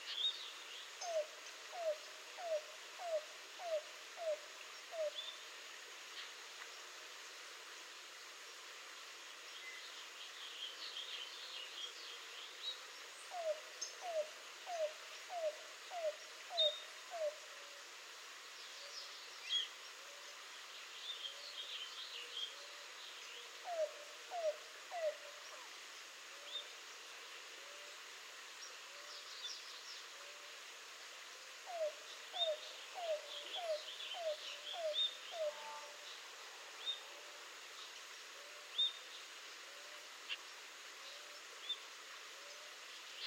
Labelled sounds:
Yellow-billed Cuckoo (Coccyzus americanus)
- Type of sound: song